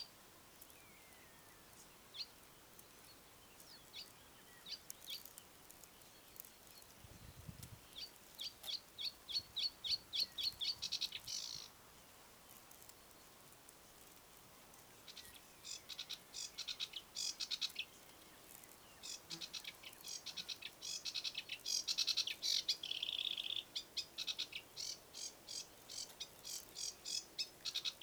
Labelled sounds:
Sedge Warbler (Acrocephalus schoenobaenus)